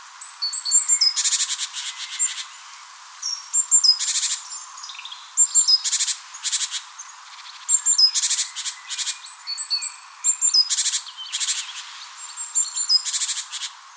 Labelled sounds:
Great Tit (Parus major)
- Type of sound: alarm call
- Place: Marnay, Vienne, Nouvelle-Aquitaine, France
- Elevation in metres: 130
- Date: 2021-03-15 17:15
- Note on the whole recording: zoom F2 + EM272